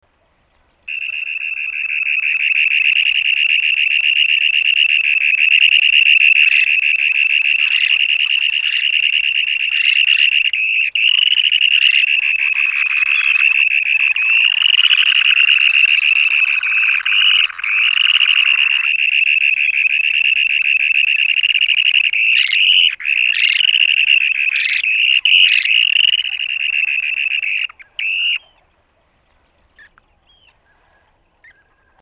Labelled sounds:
Dunlin (Calidris alpina)
- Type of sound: song
- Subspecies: pacifica
- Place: Safety Sound, Nome Census Area, Alaska, United States
- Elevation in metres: 0
- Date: 2013-06-05 00:45